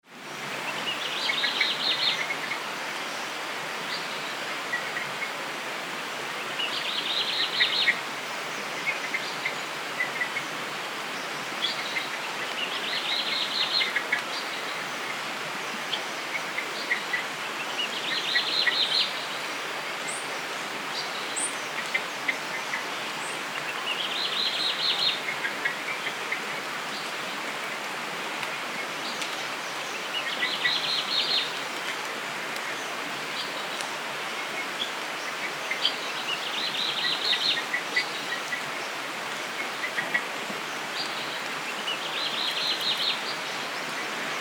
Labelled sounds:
Two-banded Warbler (Myiothlypis bivittata)
- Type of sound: song
- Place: San Pedro, Manu road, Cuzco, Peru
- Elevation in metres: 1400
- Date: 2019-09-26 05:29